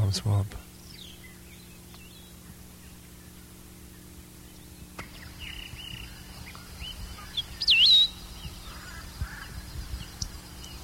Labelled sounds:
Wedge-tailed Grass Finch (Emberizoides herbicola)
- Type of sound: song